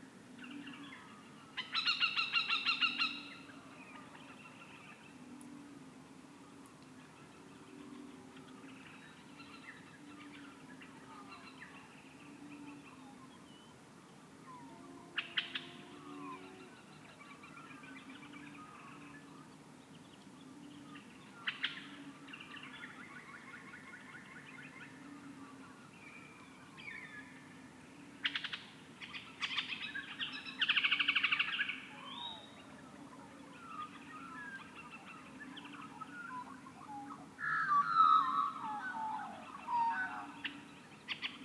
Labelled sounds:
Purple-gaped Honeyeater (Lichenostomus cratitius)